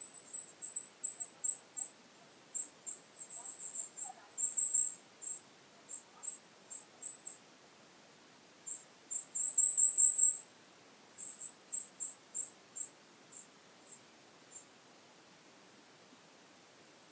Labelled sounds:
Goldcrest (Regulus regulus)
- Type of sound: call